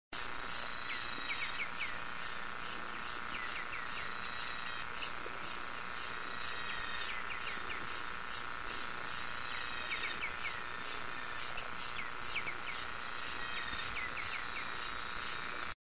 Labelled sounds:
White-winged Becard (Pachyramphus polychopterus)
- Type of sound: song
- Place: Jaguariúna, SP, Brazil
- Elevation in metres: 582